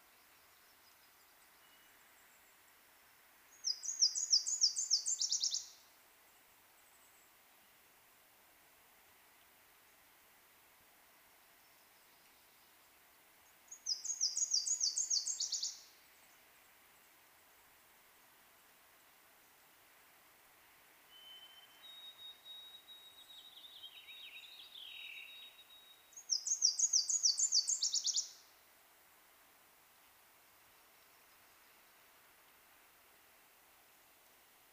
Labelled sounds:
Nashville Warbler (Leiothlypis ruficapilla)
- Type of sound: song